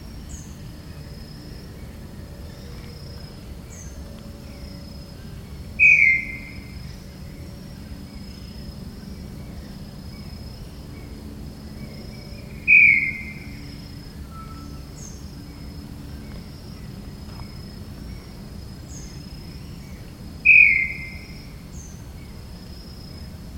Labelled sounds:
Brown Tinamou (Crypturellus obsoletus)